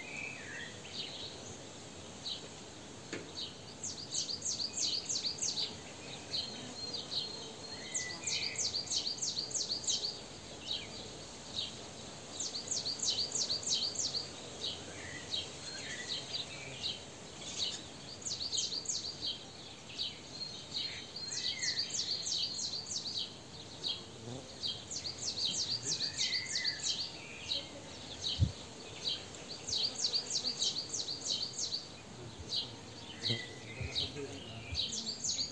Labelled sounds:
Coal Tit (Periparus ater)
- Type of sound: song